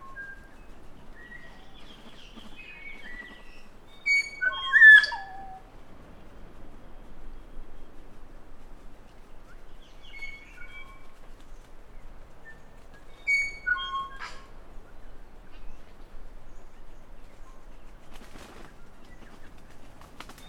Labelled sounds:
New Zealand Kaka (Nestor meridionalis)
- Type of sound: call